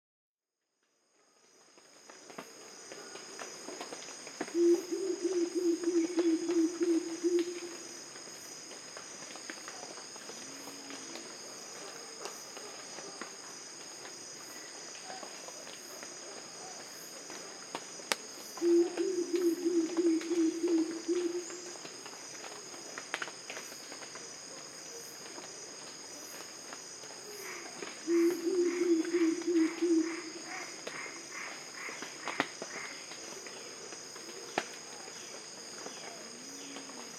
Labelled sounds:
Spectacled Imperial Pigeon (Ducula perspicillata)
- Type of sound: song
- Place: Weda, Central Halmahera, North Maluku, Indonesia
- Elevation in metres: 80
- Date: 2019-09-01 08:00